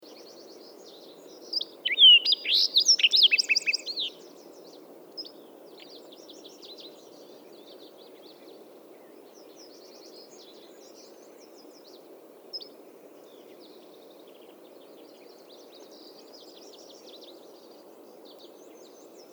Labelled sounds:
Thick-billed Fox Sparrow (Passerella megarhyncha)
- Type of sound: song
- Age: adult
- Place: Deadwood Road, Placer County, California, United States
- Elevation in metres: 1500
- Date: 2021-06-10 06:49